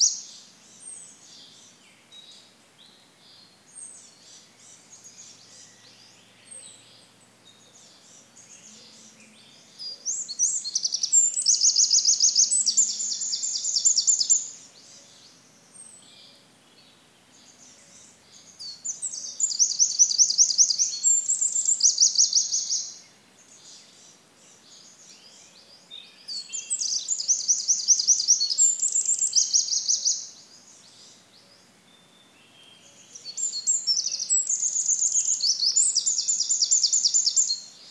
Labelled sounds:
Eurasian Wren (Troglodytes troglodytes)
- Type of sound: song